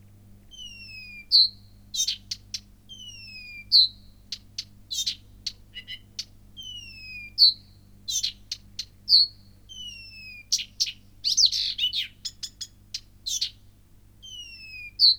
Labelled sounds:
Blyth's Reed Warbler (Acrocephalus dumetorum)